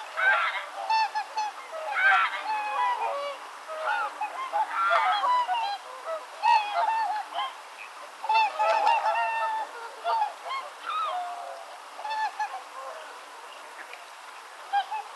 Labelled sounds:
Whooper Swan (Cygnus cygnus)